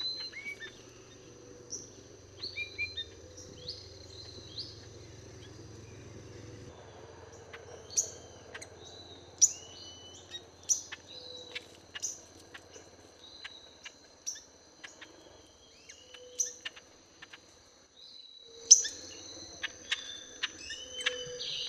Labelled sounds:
Velvet-fronted Grackle (Lampropsar tanagrinus)